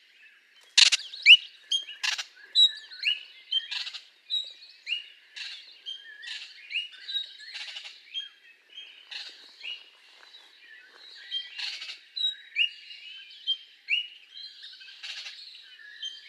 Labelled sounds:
Streak-backed Oriole (Icterus pustulatus)
- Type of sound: dawn song